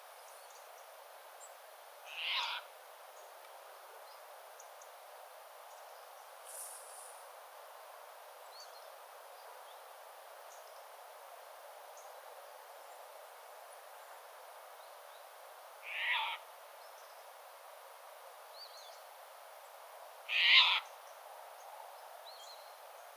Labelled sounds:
Caspian Tern (Hydroprogne caspia)
- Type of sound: begging call, call, flight call
- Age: adult, juvenile
- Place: Vijfhoek Diemen, Netherlands
- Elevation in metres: 0
- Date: 2020-09-01 09:30
- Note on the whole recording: adult followed by 1st cy passing over the migration counting post Vijfhoek. some 10-15 birds stay in the vicinity